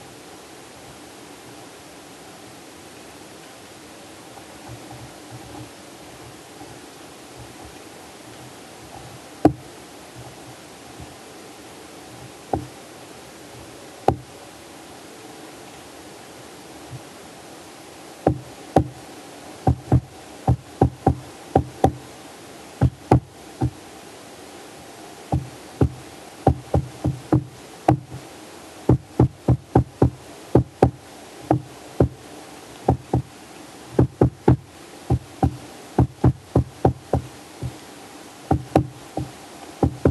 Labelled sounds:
Black Woodpecker (Dryocopus martius)
- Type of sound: drumming